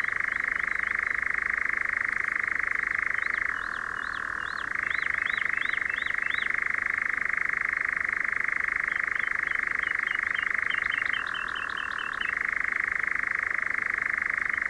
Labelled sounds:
European Nightjar (Caprimulgus europaeus)
- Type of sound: song